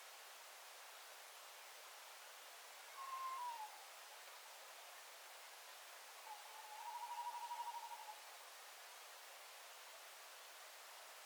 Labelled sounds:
Tawny Owl (Strix aluco)
- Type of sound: call
- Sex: male
- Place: Tombeek Kerkstraat (near Overijse), Vlaams-Brabant, Vlaanderen, Belgium
- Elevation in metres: 50
- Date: 2021-03-07 02:30